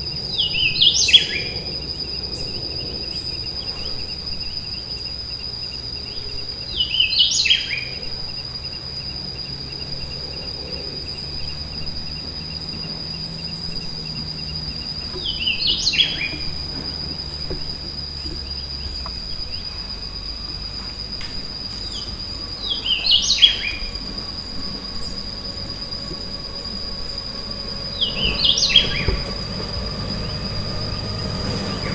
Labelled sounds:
Speckle-breasted Wren (Pheugopedius sclateri)
- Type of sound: song